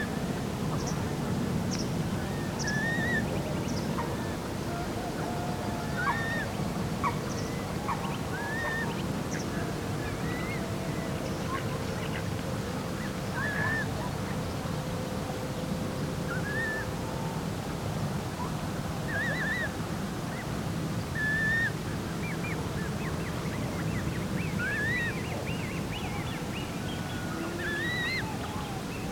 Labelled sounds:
Eurasian Coot (Fulica atra)
- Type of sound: begging call